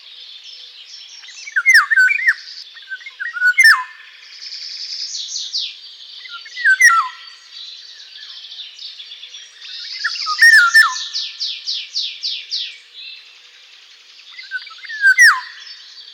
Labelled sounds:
Eurasian Golden Oriole (Oriolus oriolus)
- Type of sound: song